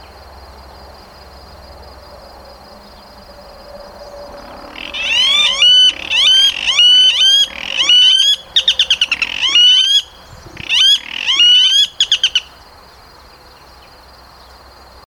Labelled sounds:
Blackish Rail (Pardirallus nigricans)
- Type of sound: song